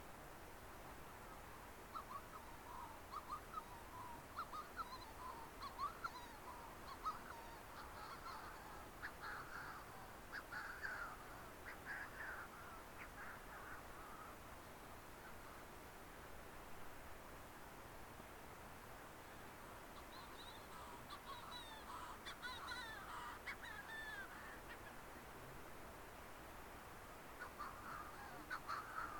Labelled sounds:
Manx Shearwater (Puffinus puffinus)
- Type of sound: song
- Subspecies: puffinus
- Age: adult
- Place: Arrondissement de Brest (near Le Conquet), Finistere, Brittany, France
- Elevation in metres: 0
- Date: 2022-08-03 01:35